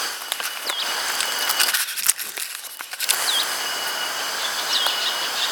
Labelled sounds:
Brown Prinia (Prinia polychroa)
- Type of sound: song
- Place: Gunung Halimun, Java, Indonesia
- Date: 2019-07-22 16:52
- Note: Crappy recording but uploading anyway since recordings of the Javan taxon seem scarce